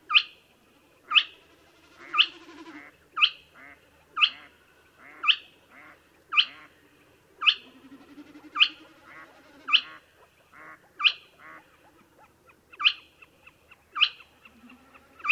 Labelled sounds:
Spotted Crake (Porzana porzana)
- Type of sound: song